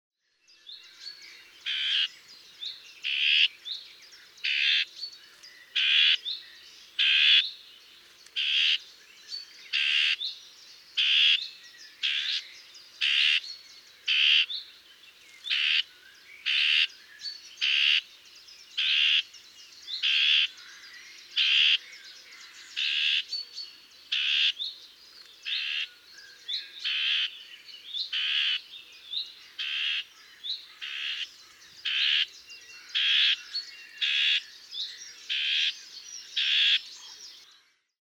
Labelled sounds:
Common Whitethroat (Curruca communis)
- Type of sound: call
- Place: Hoegaarden, Vlaams-Brabant, Vlaanderen, Belgium
- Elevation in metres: 100
- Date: 2020-06-11 07:45